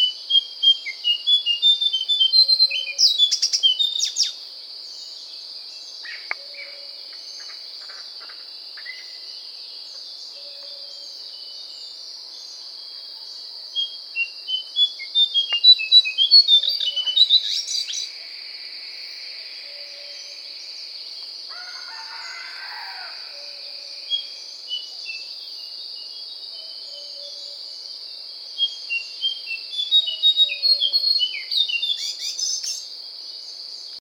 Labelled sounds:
Lesser Shortwing (Brachypteryx leucophris)
- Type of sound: song